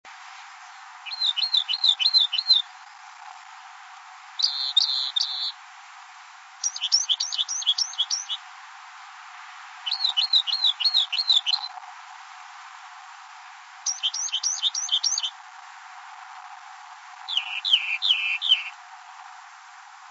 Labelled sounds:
Rock Wren (Salpinctes obsoletus)
- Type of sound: song
- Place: Box Canyon Road, Continental, Arizona, United States
- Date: 2004-05-03